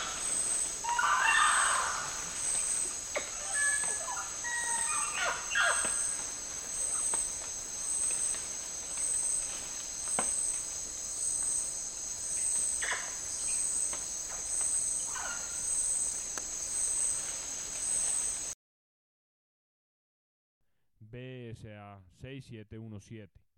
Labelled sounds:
Southern Mealy Amazon (Amazona farinosa)